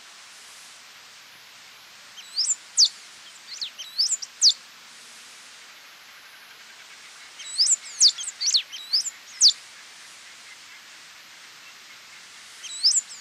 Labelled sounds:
Pampa Finch (Embernagra platensis)